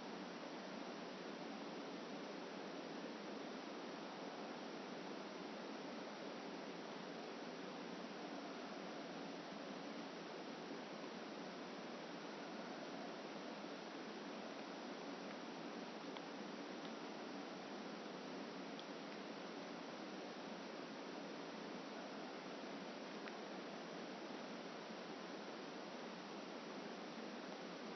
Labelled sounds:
Tawny Owl (Strix aluco)
- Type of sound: song